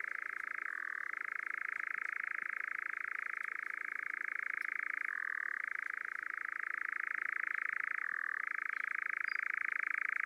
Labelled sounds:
European Nightjar (Caprimulgus europaeus)
- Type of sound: song